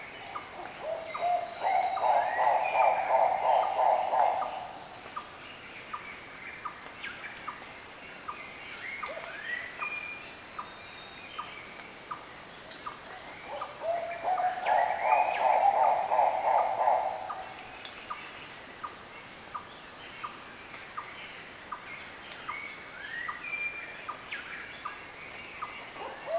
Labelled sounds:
Livingstone's Turaco (Tauraco livingstonii)
- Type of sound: song
- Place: Suni camp, Chita Forest, southern Udzungwa Scarp, Tanzania
- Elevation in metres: 1502
- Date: 2019-07-14 06:46